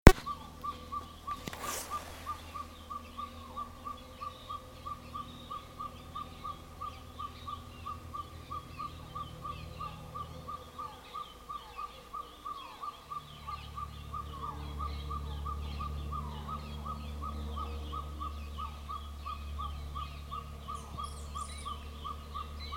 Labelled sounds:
Costa Rican Pygmy Owl (Glaucidium costaricanum)
- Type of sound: call
- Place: Volcan Irazu National Park, Costa Rica
- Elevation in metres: 3000
- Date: 2019-03-10 04:30